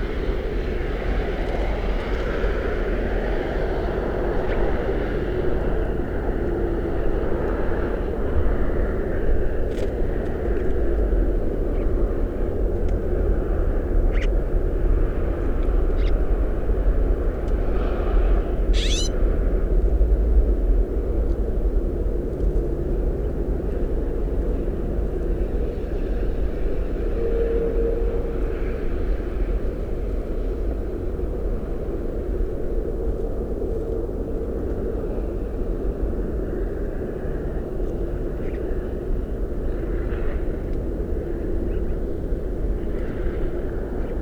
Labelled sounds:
Woodhouse's Scrub Jay (Aphelocoma woodhouseii)
- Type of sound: call
- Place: Sister-City Park, Pocatello, Bannock County, Idaho, United States
- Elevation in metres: 1447
- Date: 2018-03-04 10:10